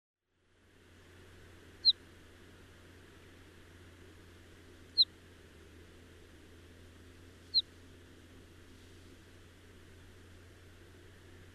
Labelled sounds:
Northern Wheatear (Oenanthe oenanthe)
- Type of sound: call
- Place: Issyk Kul, Kyrgyzstan
- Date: 2023-05-22 14:00